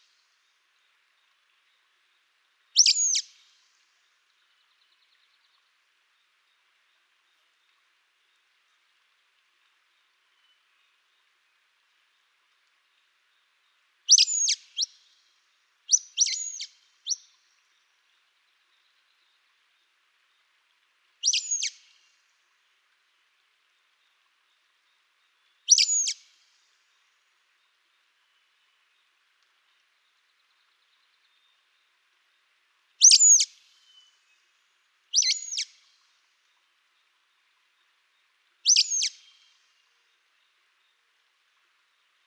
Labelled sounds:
Sulphur-bellied Flycatcher (Myiodynastes luteiventris)